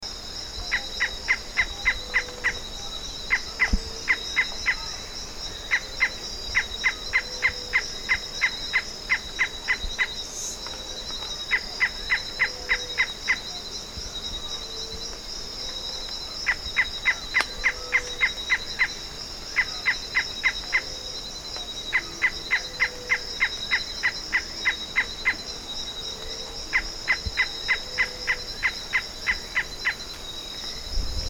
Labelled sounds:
Southern White-fringed Antwren (Formicivora grisea)
- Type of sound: call, song
- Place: Canaã dos Carajás, Canaã dos Carajás, Pará, Brazil
- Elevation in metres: 240
- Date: 2015-02-01 08:00